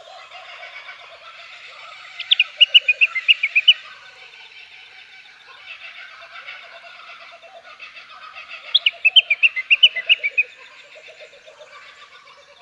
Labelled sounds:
Yellow-faced Honeyeater (Caligavis chrysops)
- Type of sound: song